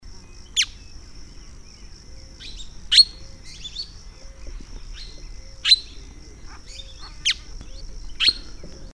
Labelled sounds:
Pale Baywing (Agelaioides fringillarius)
- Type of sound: call
- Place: Mocambinho, MG, Brazil
- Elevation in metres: 460
- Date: 1999-12-18 18:39